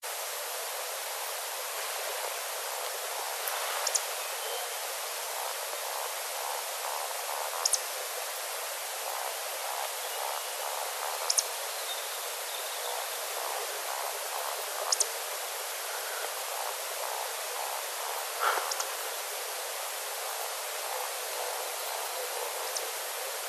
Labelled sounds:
Eurasian Woodcock (Scolopax rusticola)
- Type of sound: flight call
- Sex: male
- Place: La Guillermie, Allier, Auvergne, France
- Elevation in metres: 850
- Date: 2014-05-27 22:00